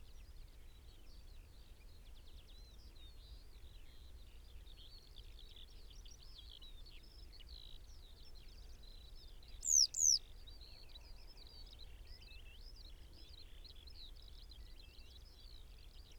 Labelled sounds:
Western Yellow Wagtail (Motacilla flava)